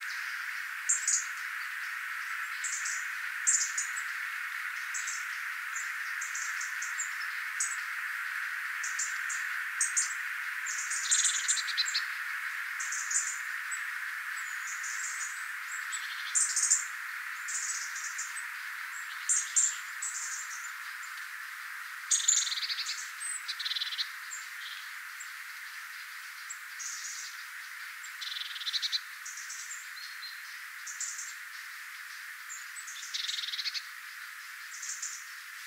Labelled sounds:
European Robin (Erithacus rubecula)
- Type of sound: call, 'ticking' call
- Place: Siebentischwald, Augsburg, Bavarian Swabia, Bavaria, Germany
- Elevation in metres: 500
- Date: 2014-09-17 11:30